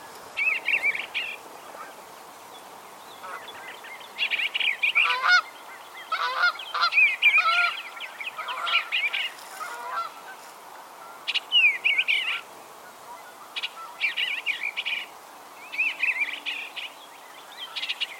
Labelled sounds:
Eastern Bluebird (Sialia sialis)
- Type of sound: song